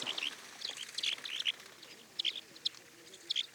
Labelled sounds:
Alpine Accentor (Prunella collaris)
- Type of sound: call, flight call
- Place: Arrondissement de Carpentras (near Bédoin), Vaucluse, Provence-Alpes-Côte d'Azur, France
- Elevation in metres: 1800
- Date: 2021-11-20 09:00